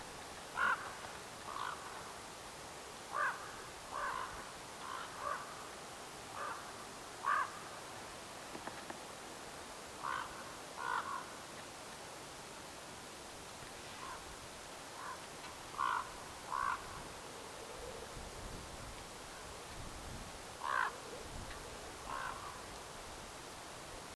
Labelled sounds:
Northern Raven (Corvus corax)
- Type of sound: call
- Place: Swift Dam Area, Pondera County, Montana, United States
- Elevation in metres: 1400
- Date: 2017-02-19 16:15